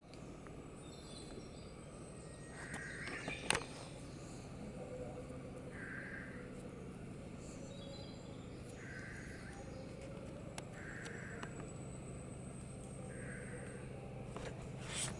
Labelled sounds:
Eurasian Jay (Garrulus glandarius)
- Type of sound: call
- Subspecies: japonicus
- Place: Mount Takao, Tōkyō-to, Japan
- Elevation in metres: 400
- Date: 2018-05-28 14:06